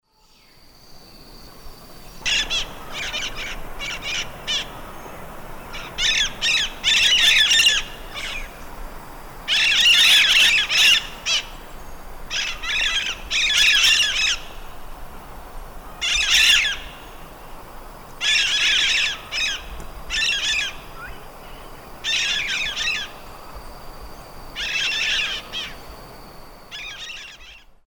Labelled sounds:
Red-masked Parakeet (Psittacara erythrogenys)
- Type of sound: flight call
- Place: Loja: 4 km S of El Empalme, Ecuador
- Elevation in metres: 600
- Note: Moore et al. 2013: Bird Sounds of Ecuador DVD Group of 11 birds